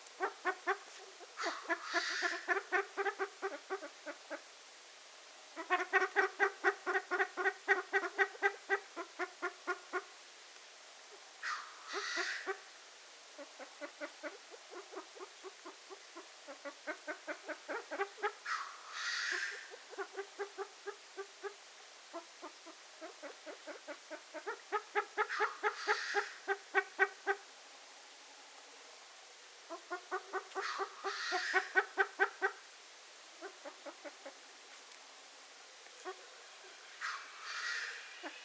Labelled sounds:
Black Grouse (Lyrurus tetrix)